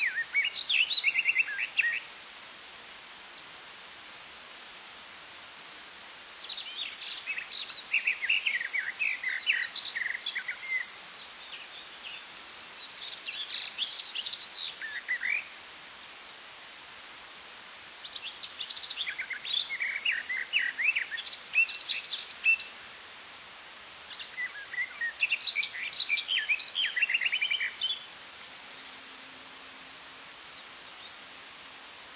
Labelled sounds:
Garden Warbler (Sylvia borin)
- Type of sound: song